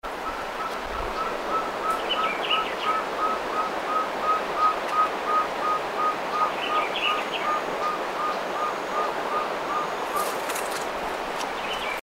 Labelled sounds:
Tody Motmot (Hylomanes momotula)
- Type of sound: call
- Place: Los Tarrales, Guatemala
- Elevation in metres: 1200
- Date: 2013-03-07 14:00
- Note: After imitation of call by our local guide